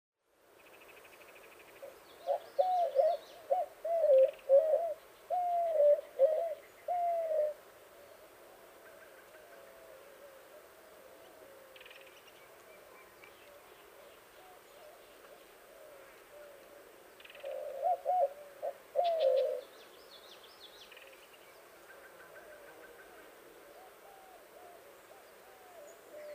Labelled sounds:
White-winged Dove (Zenaida asiatica)
- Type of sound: song
- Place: Imperial Rd near Imperial Dam (sleep), Winterhaven, Imperial County, California, United States
- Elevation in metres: 50
- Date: 2011-06-14 15:11